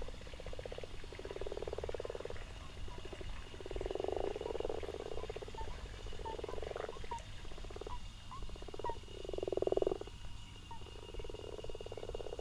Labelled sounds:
Common Frog (Rana temporaria)
- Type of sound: advertisement call